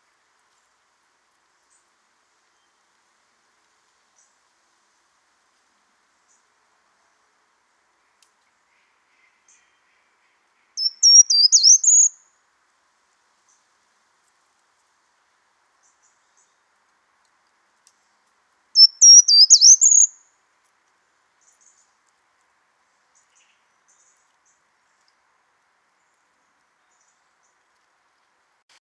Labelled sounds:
Short-toed Treecreeper (Certhia brachydactyla)
- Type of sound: song